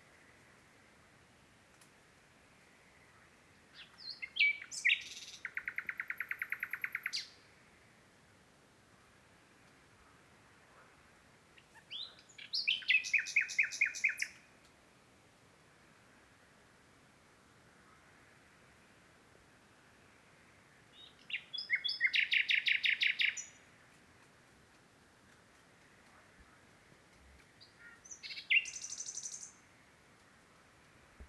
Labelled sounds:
Common Nightingale (Luscinia megarhynchos)
- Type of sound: song